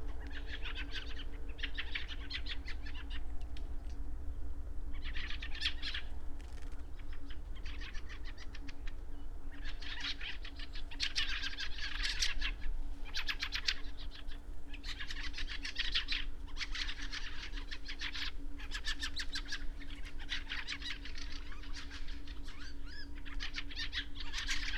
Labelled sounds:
Fieldfare (Turdus pilaris)